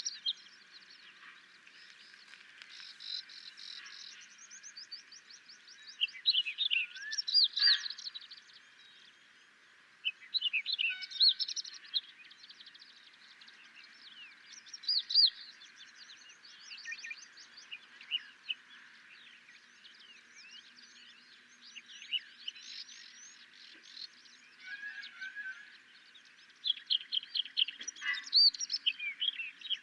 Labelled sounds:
Sykes's Lark (Galerida deva)
- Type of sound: song